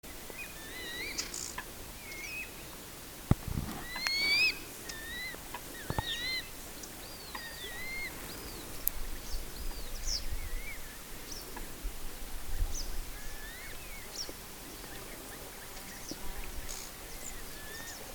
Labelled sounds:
Eurasian Coot (Fulica atra)
- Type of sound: call
- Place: Staroye Kotyakovo, Batyrevskiy rayon, Chuvash Republic, Russian Federation
- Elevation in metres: 170
- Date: 2014-07-24 05:30